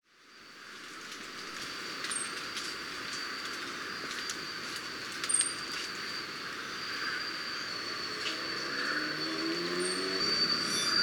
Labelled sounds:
Bornean Stubtail (Urosphena whiteheadi)
- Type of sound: call, song
- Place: Mount Kinabalu, Sabah, Borneo, Malaysia
- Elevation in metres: 3600
- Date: 2014-01-06 09:53
- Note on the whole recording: Hopeless spices to recording!